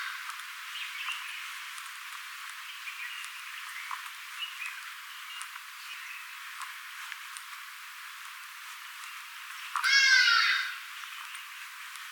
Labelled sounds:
Hadada Ibis (Bostrychia hagedash)
- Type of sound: call